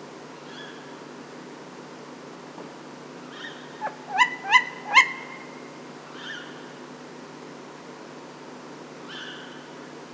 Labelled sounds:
Tawny Owl (Strix aluco)